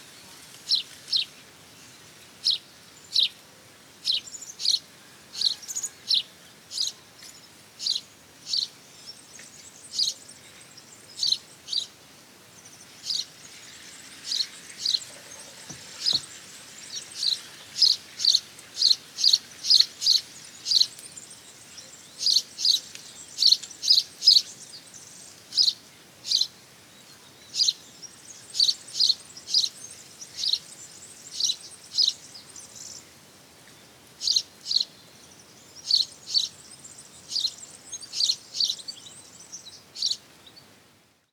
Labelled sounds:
House Sparrow (Passer domesticus)
- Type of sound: call